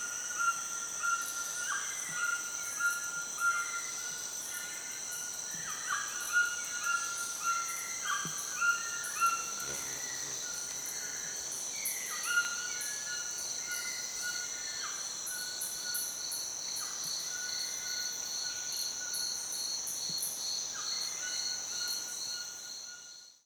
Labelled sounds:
White-throated Toucan (Ramphastos tucanus)
- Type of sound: call